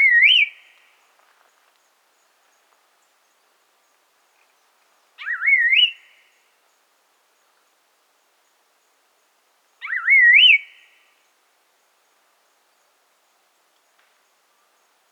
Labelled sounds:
Assam Laughingthrush (Trochalopteron chrysopterum)
- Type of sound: song